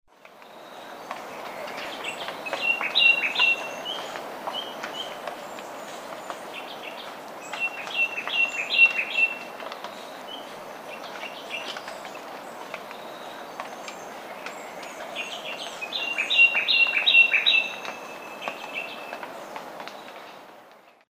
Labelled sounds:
Sepia-brown Wren (Cinnycerthia olivascens)
- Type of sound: duet, song
- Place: Esmeraldas: Río Negro Chico, S of Alto Tambo, Ecuador
- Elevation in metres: 1100